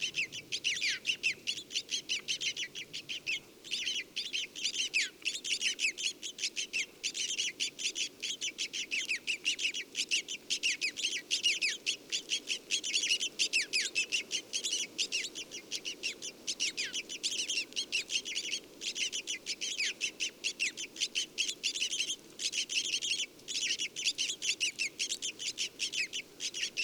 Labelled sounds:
Parrot Crossbill (Loxia pytyopsittacus)
- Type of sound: call